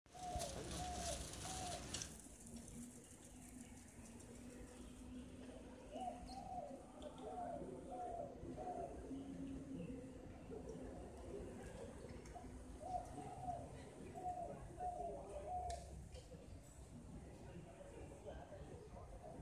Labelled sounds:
Spotted Dove (Spilopelia chinensis)
- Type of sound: song
- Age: adult
- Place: Guwahati, Kamrup, Assam, India
- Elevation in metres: 60
- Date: 2019-12-12 13:30